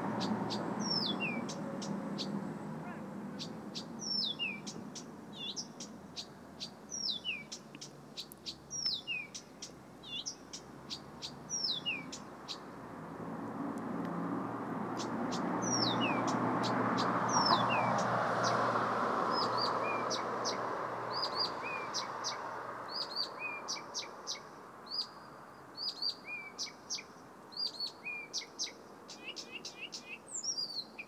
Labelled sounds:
Blyth's Reed Warbler (Acrocephalus dumetorum)
- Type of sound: song